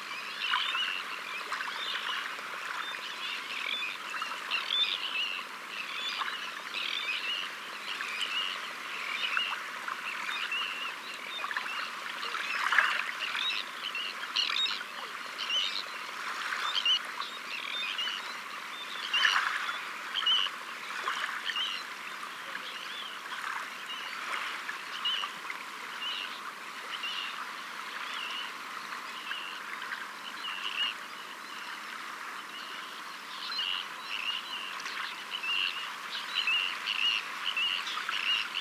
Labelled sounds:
Sandwich Tern (Thalasseus sandvicensis)
- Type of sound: flight call